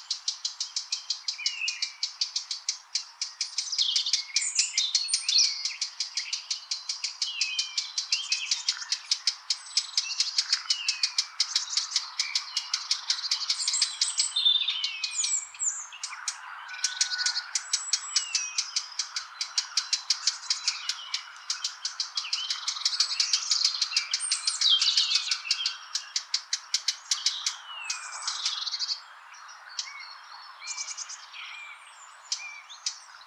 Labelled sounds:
Eurasian Wren (Troglodytes troglodytes)
- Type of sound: song